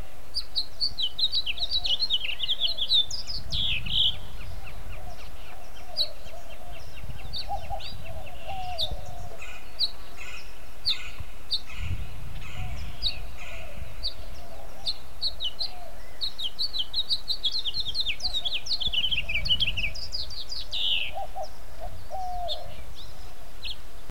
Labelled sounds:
House Finch (Haemorhous mexicanus)